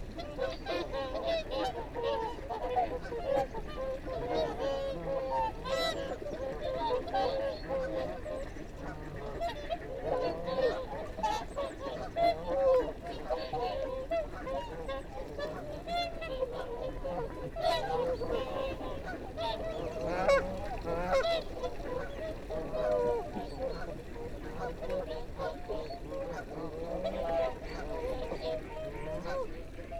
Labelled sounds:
Whooper Swan (Cygnus cygnus)
- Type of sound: call